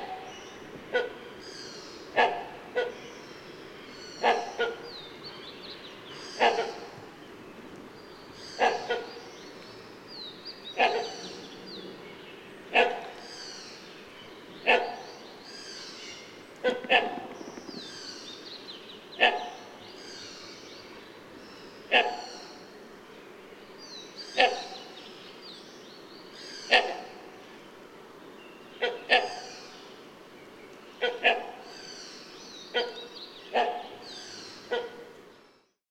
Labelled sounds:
Great Hornbill (Buceros bicornis)
- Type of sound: call